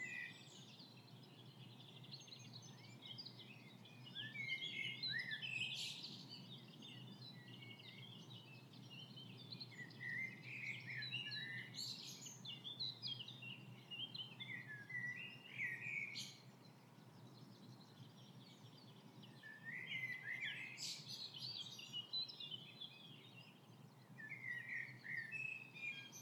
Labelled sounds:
Common Blackbird (Turdus merula)
- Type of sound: song